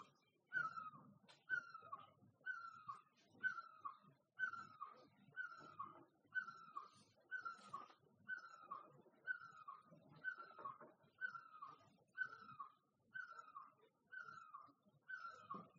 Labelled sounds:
Great Barbet (Psilopogon virens)
- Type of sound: song
- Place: Sattal Ashram, Nainital, Uttarakhand, India
- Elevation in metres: 1400
- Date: 2019-01-03 08:00